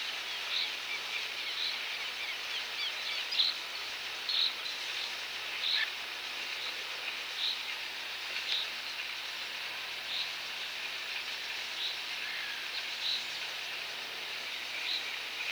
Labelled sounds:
White-rumped Swallow (Tachycineta leucorrhoa)
- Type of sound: flight call
- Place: Reserva Ecológica Costanera Sur, Capital Federal, Buenos Aires, Argentina
- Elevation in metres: 10
- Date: 1995-01-02 8:52
- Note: DCB 061-5c